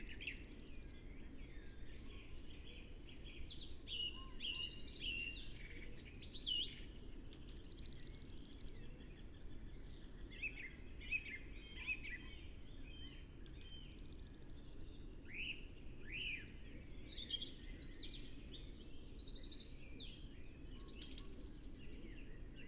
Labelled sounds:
Eurasian Blue Tit (Cyanistes caeruleus)
- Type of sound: song